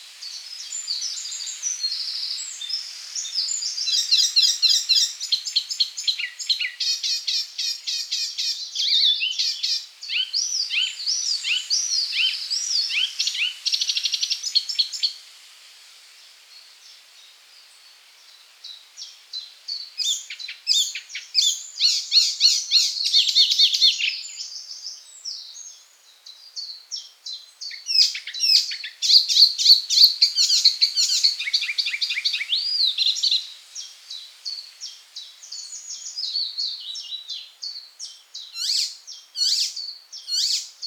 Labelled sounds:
Icterine Warbler (Hippolais icterina)